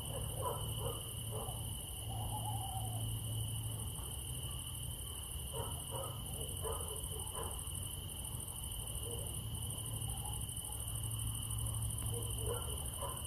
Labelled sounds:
Tawny Owl (Strix aluco)
- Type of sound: song